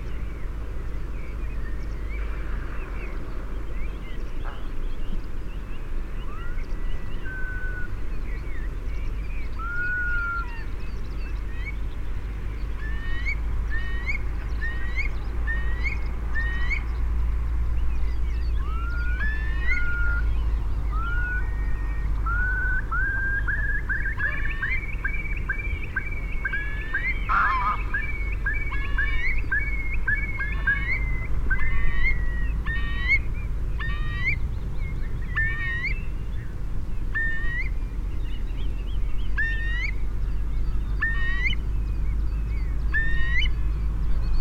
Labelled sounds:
Eurasian Curlew (Numenius arquata)